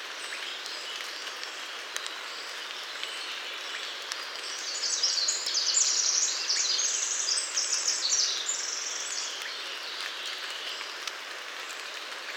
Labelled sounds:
Swainson's Thrush (Catharus ustulatus)
- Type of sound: call